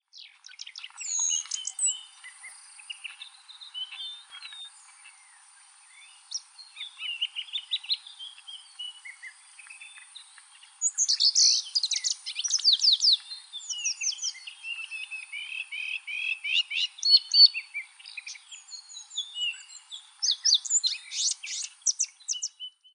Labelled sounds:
Chestnut-vented Warbler (Curruca subcoerulea)
- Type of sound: call
- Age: adult
- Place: Mangaung (near Soutpan), Motheo, Free State, South Africa
- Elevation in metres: 1300
- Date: 2020-12-14 07:00
- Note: Bird calling from leafy tree. Much mimicking, I make out Crowned Lapwing